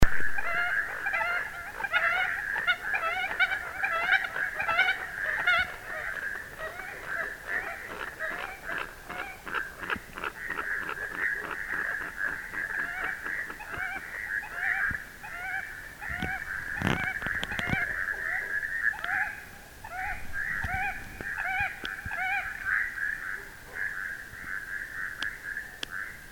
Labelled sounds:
American Coot (Fulica americana)
- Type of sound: call
- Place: Lago de Tota ( Boyaca), Colombia
- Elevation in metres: 3000
- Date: 2015-02-18 21:00